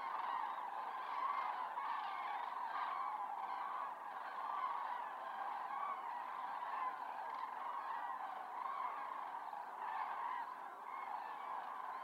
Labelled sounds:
Common Crane (Grus grus)